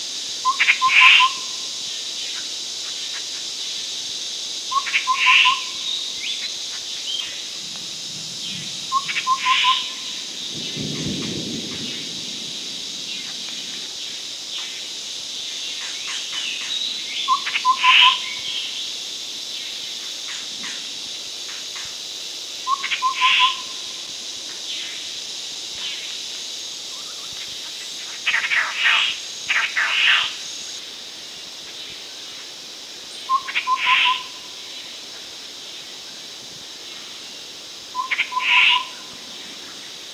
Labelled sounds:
Fluffy-backed Tit-Babbler (Macronus ptilosus)